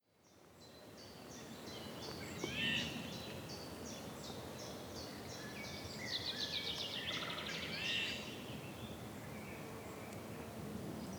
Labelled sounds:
Eurasian Golden Oriole (Oriolus oriolus)
- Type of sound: call
- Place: Naturpark Stromberg-Heuchelberg, Baden-Württemberg, Germany
- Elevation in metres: 280
- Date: 2017-05-22 16:28
- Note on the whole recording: Mixed forest, mainly deciduous trees. High-pass filter 75 Hz 48 dB, 200 Hz 6 dB